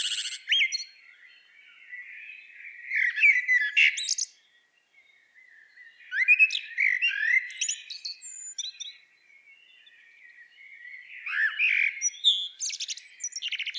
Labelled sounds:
Common Blackbird (Turdus merula)
- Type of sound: dawn song